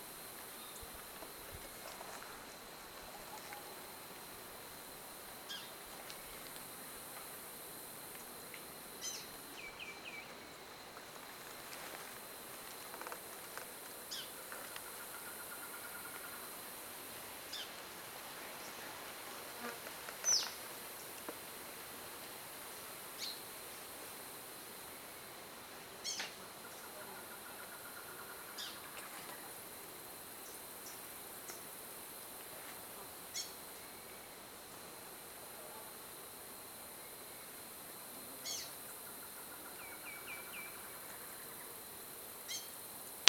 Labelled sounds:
White-winged Becard (Pachyramphus polychopterus)
- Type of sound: call
- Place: Amatique Bay Resort & Marina, Izabal, Guatemala
- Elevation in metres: 10
- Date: 2015-05-17 15:00